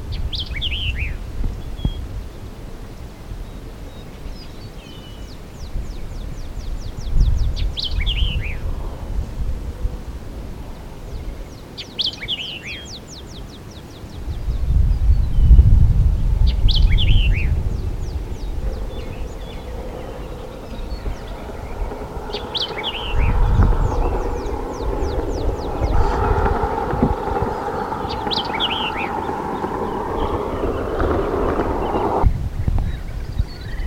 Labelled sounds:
White-eyed Vireo (Vireo griseus)
- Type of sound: song